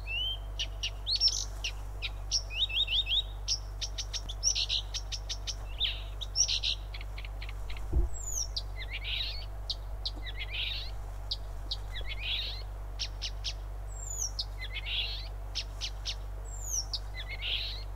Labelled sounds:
Blyth's Reed Warbler (Acrocephalus dumetorum)